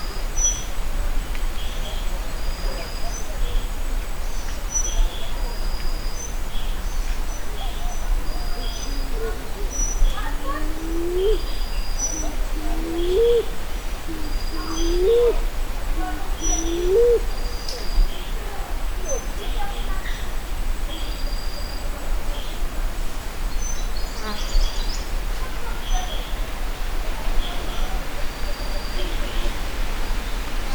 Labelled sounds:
Malagasy Turtle Dove (Nesoenas picturatus)
- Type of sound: song